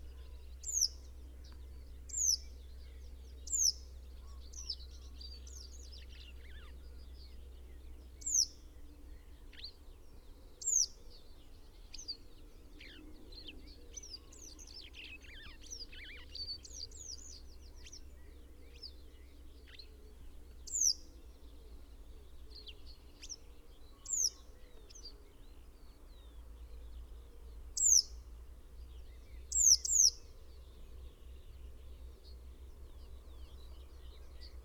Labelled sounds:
Western Yellow Wagtail (Motacilla flava)